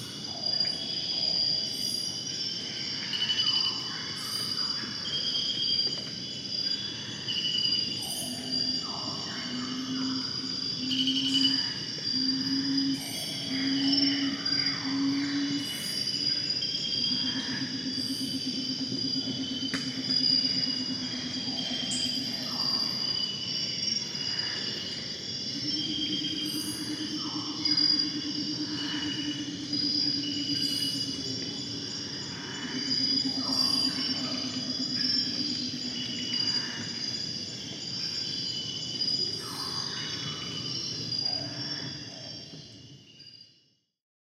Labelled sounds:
Papuan Frogmouth (Podargus papuensis)